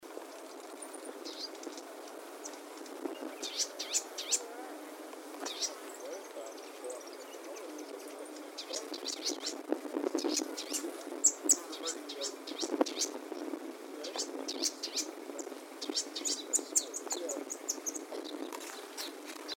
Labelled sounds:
Variable Sunbird (Cinnyris venustus)
- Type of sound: song
- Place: Karen, Nairobi, Kenya
- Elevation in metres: 1900
- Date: 2019-09-15 07:30
- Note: It was in Wildebeest Ecocamp. So one of the common urban bird. it was my first day in Kenya. This was identified as Variable Sunbird by James Bradley